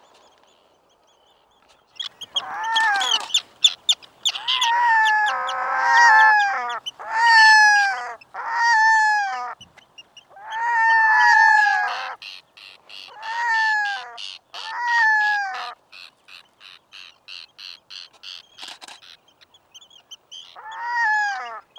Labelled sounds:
Red-throated Loon (Gavia stellata)
- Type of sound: song